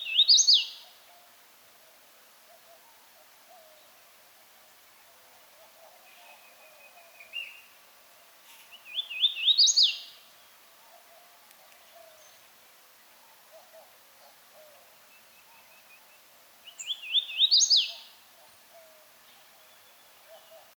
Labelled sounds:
Hooded Warbler (Setophaga citrina)
- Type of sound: song